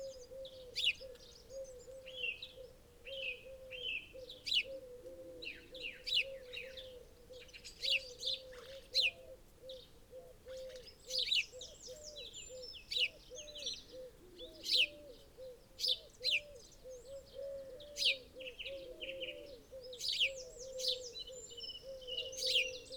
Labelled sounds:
House Sparrow (Passer domesticus)
- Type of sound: call